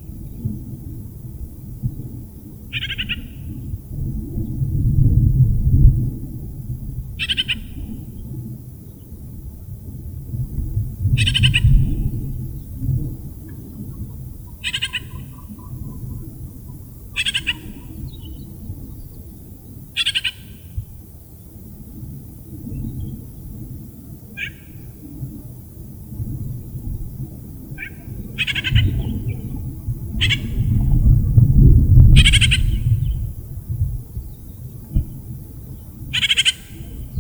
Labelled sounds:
White-winged Grosbeak (Mycerobas carnipes)
- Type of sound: subsong